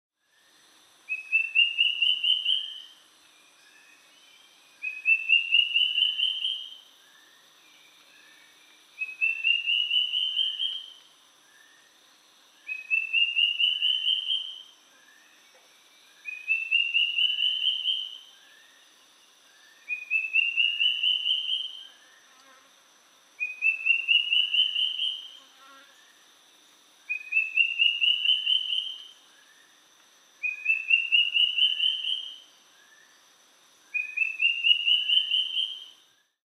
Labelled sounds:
Square-tailed Drongo-Cuckoo (Surniculus lugubris)
- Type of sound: song
- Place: Kuala Terenggan area. Taman Negara, Pahang, Malaysia
- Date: 2014-06-03 13:30